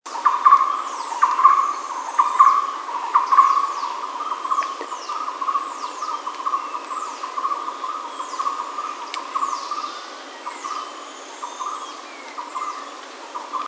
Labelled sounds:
Black-browed Barbet (Psilopogon oorti)
- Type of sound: song
- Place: Sumatra, Gunung Kerinci, Indonesia
- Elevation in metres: 2200
- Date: 2018-07-05 16:30